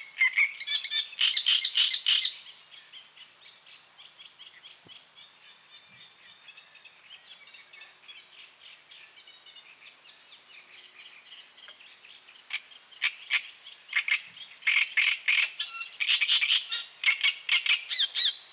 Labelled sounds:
Great Reed Warbler (Acrocephalus arundinaceus)
- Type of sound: song